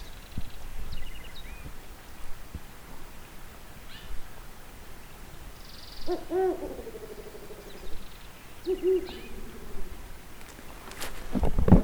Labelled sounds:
Lesser Horned Owl (Bubo magellanicus)
- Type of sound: song